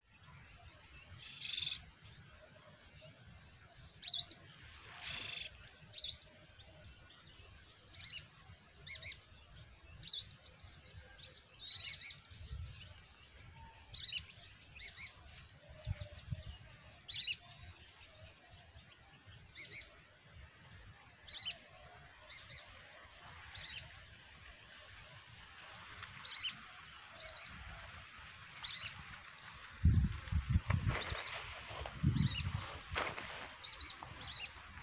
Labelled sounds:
Streaky Seedeater (Crithagra striolata)
- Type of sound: call
- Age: adult
- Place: Rongai, Rombo, Kilimanjaro Region, Tanzania
- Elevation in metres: 2000
- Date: 2021-03-07 10:30
- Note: bird was so close to the kenyan border